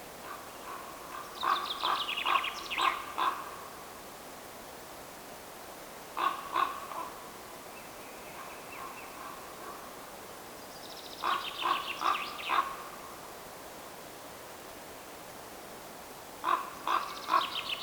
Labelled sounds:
Northern Raven (Corvus corax)